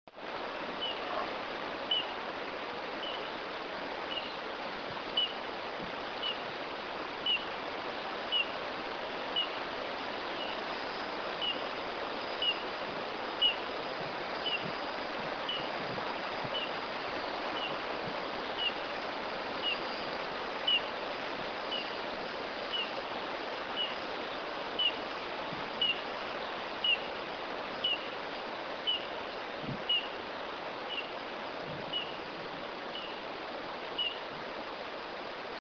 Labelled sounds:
Collared Crescentchest (Melanopareia torquata)
- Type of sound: song
- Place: São Domingos, State of Goiás, Brazil
- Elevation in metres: 800
- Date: 2014-08-19 08:35
- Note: Serra Geral, boundary Bahia state